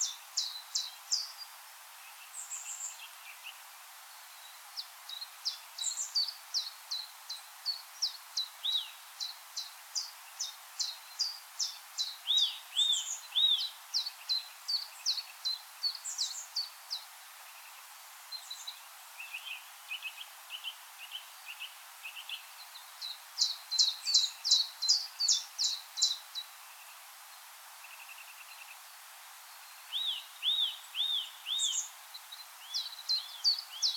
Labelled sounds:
Marsh Tit (Poecile palustris)